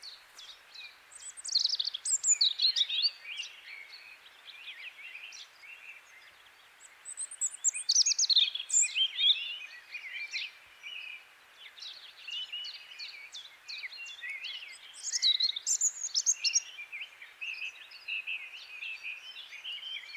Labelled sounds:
European Robin (Erithacus rubecula)
- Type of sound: song
- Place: Stolowe Mts. NP, kłodzki, Województwo dolnośląskie, Poland
- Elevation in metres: 750
- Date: 2019-04-10 07:00